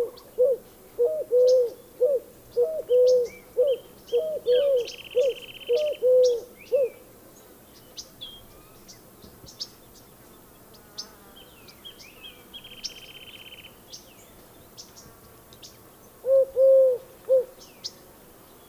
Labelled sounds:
Eurasian Collared Dove (Streptopelia decaocto)
- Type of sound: song